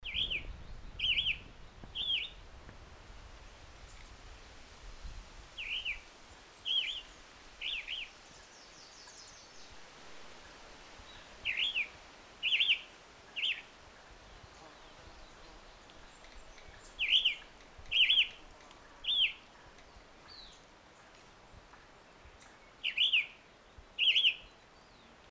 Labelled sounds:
Flame-colored Tanager (Piranga bidentata)
- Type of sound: Song
- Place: Sheep Farm Area, Volcán Barú Road, Panama
- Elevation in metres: 2200
- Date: 2011-04-29